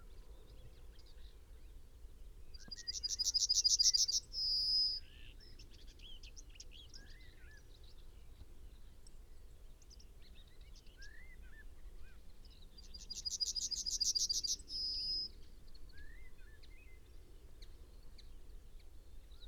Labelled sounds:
Yellowhammer (Emberiza citrinella)
- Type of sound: song